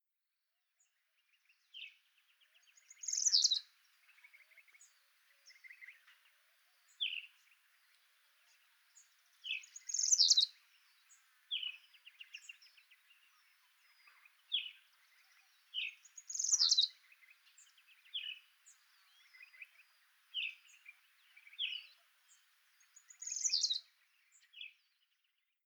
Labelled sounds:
Cinnamon-breasted Bunting (Emberiza tahapisi)
- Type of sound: song
- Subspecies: arabica
- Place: Oman, Ayn Hamran
- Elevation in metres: 110
- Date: 2019-02-23 09:46